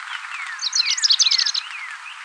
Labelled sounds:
Rufous-crowned Sparrow (Aimophila ruficeps)
- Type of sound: song
- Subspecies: eremoeca
- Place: Pedernales Falls State Park Nature Trail, Blanco County, Texas, United States
- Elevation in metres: 280
- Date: 2013-03-24 12:45
- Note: Single call High pass filtered to remove anthropogenic sounds